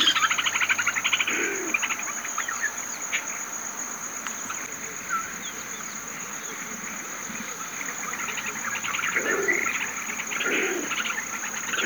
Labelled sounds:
Black Crake (Zapornia flavirostra)
- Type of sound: song